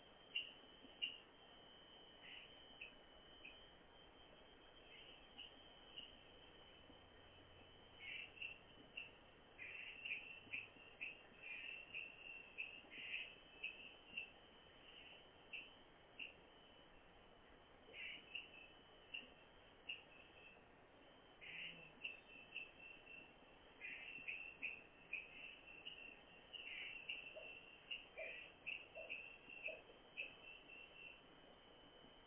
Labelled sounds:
Mottled Owl (Strix virgata)
- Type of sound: song